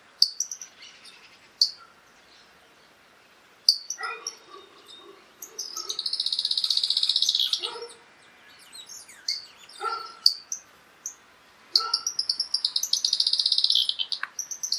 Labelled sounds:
Fork-tailed Flycatcher (Tyrannus savana)
- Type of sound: song
- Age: adult
- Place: Reserva do Setor Sítio de Recreio Caraíbas-Goiânia, Goiás, Brazil
- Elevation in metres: 750
- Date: 2019-12-02 10:04